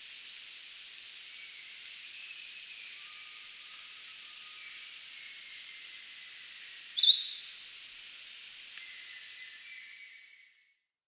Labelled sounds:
Forest Elaenia (Myiopagis gaimardii)
- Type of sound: call